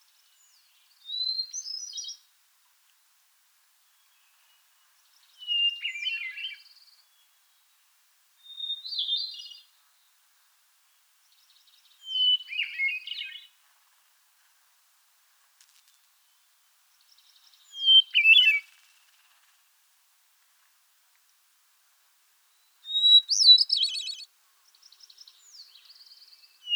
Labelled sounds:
Hermit Thrush (Catharus guttatus)
- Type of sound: song